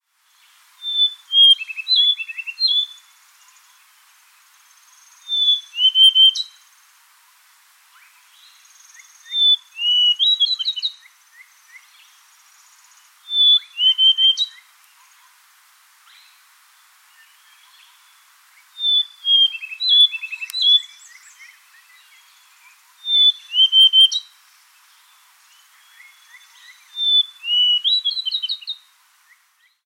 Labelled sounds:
Brown Scrub Robin (Cercotrichas signata)
- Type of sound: song
- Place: Port Alfred, Eastern Cape, South Africa
- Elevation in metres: 0
- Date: 2016-06-22 09:49